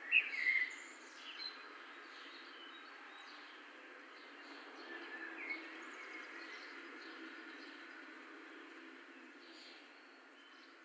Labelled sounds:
Common Blackbird (Turdus merula)